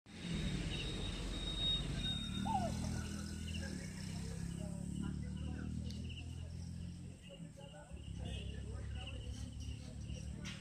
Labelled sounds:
Collared Scops Owl (Otus lettia)
- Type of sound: call
- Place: IIT Guwahati Helipad (near Guwahati), Kamrup, Assam, India
- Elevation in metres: 60
- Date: 2018-04-18 21:30